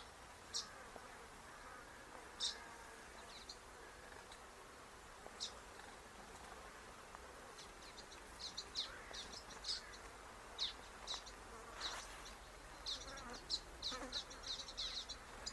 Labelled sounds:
Common Waxbill (Estrilda astrild)
- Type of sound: call